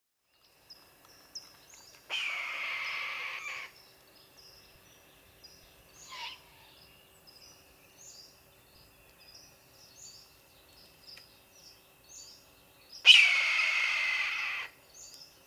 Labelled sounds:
Red-tailed Hawk (Buteo jamaicensis)
- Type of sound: call, flight call
- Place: Monument Rd and nearby trails, Tijuana River Valley, San Diego, California, United States
- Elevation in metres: 10
- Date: 2019-06-27 05:22
- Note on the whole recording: a Great Horned Owl landed near a Red-tailed Hawk in tree, the agitated hawk called from perch and then as it flew away, the owl called also